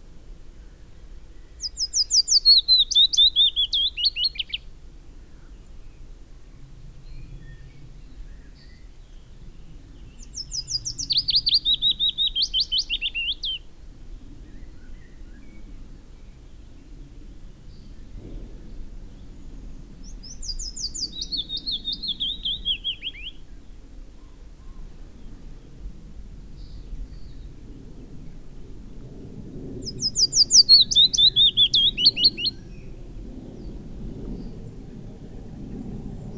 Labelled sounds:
Willow Warbler (Phylloscopus trochilus)
- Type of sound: song